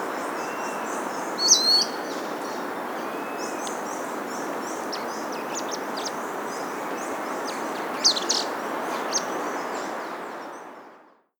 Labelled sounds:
Forest Elaenia (Myiopagis gaimardii)
- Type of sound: call
- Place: Metropolitan Park, Panama city, Panama
- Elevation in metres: 100
- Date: 2019-02-09 09:00